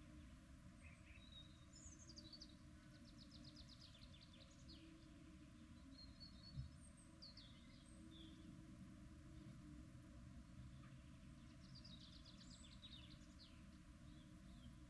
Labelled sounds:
Song Thrush (Turdus philomelos)
- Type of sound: song